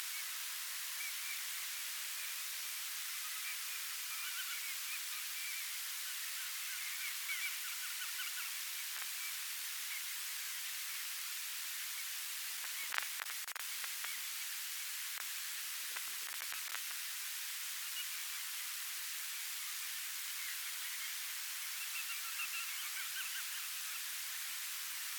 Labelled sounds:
Bar-tailed Godwit (Limosa lapponica)
- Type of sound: nocturnal flight call
- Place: Bremerhaven, Bremen, Germany
- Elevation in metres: 10
- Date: 2020-05-26 01:00